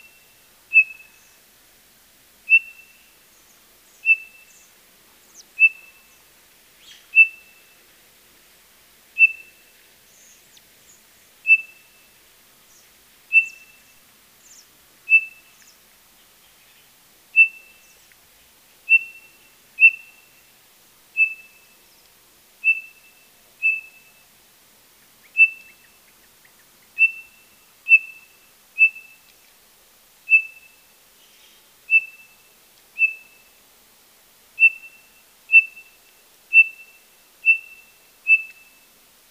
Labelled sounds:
Townsend's Solitaire (Myadestes townsendi)
- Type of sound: call